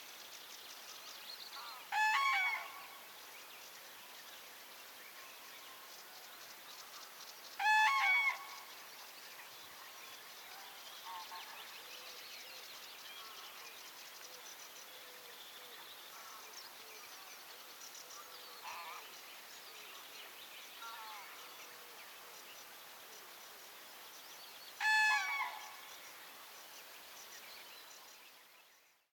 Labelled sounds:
Common Crane (Grus grus)